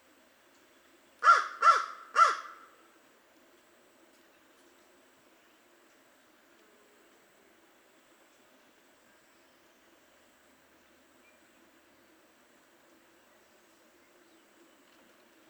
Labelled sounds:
American Crow (Corvus brachyrhynchos)
- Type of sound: call